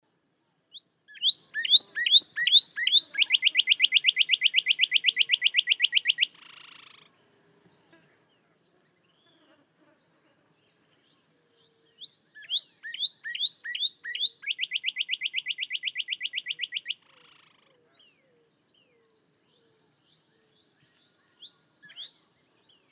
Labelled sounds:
Northern Cardinal (Cardinalis cardinalis)
- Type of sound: song
- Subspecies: affinis
- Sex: male
- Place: Las Cabras, Álamos, Sonora, Mexico
- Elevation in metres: 300
- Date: 2018-07-21 08:14
- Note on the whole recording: singing from a high, exposed perch; adult male; several songs include the terminal purr